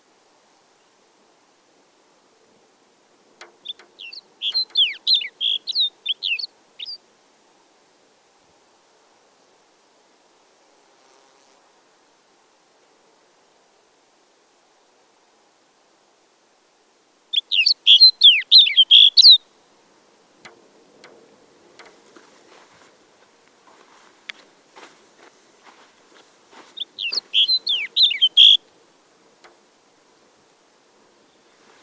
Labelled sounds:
Snow Bunting (Plectrophenax nivalis)
- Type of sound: song